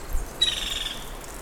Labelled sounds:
Crimson-mantled Woodpecker (Colaptes rivolii)
- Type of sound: song
- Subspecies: rivolii
- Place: Gachalá, Cundinamarca, Colombia
- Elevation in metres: 2100
- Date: 2018-05-05 09:13